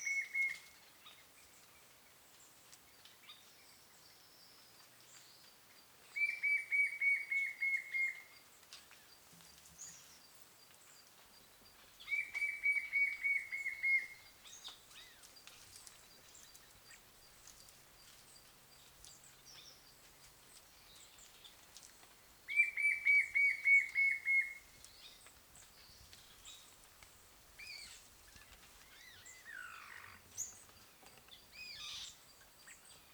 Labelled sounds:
White-shouldered Fire-eye (Pyriglena leucoptera)